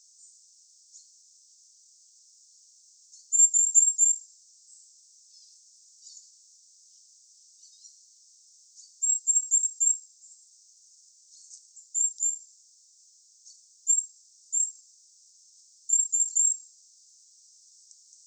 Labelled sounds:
Common Firecrest (Regulus ignicapilla)
- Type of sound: contact call